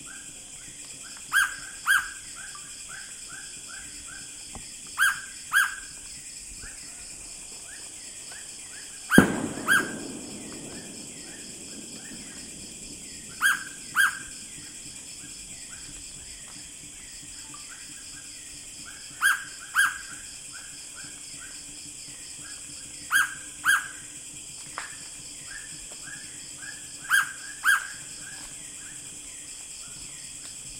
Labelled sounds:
Hooded Pitta (Pitta sordida)
- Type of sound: song